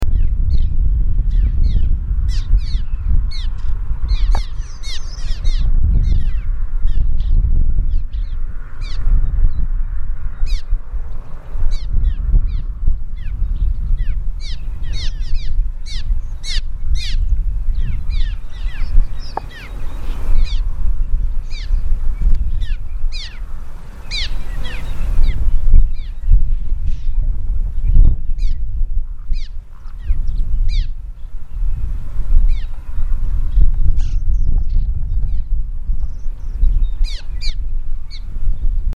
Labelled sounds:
American Cliff Swallow (Petrochelidon pyrrhonota)
- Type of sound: call
- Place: Roll, Yuma County, Arizona, United States
- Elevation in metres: 100
- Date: 2020-04-18 12:00